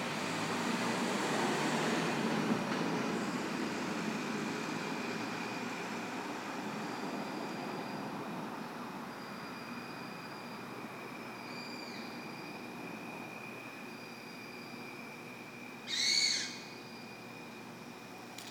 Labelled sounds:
Striped Owl (Asio clamator)
- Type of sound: call